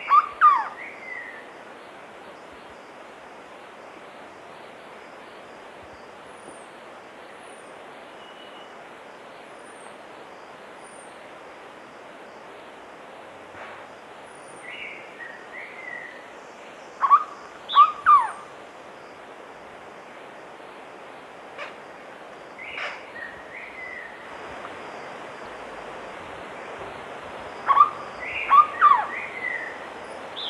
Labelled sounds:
Hooded Berryeater (Carpornis cucullata)